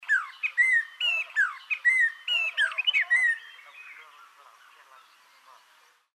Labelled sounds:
Palani Laughingthrush (Montecincla fairbanki)
- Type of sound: song
- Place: Eravikulam NP, Idukki County, Kerala, India
- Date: 2017-04-15 8:30